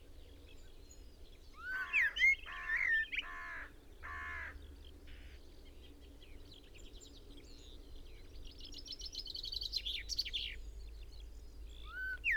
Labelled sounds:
Common Blackbird (Turdus merula)
- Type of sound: song